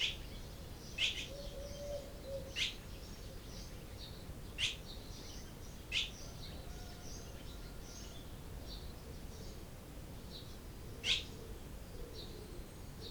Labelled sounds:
Barn Swallow (Hirundo rustica)